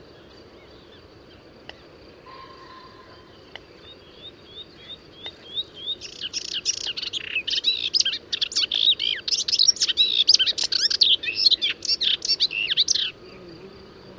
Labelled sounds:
Melodious Warbler (Hippolais polyglotta)
- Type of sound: song